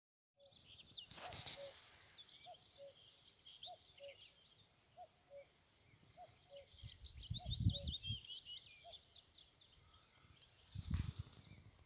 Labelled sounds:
Common Cuckoo (Cuculus canorus)
- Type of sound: call
- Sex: male
- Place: VIELSALM Route de Saint-Vith (near Vielsalm), Luxembourg, Région Wallonne, Belgium
- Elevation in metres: 360
- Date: 2021-05-13 08:12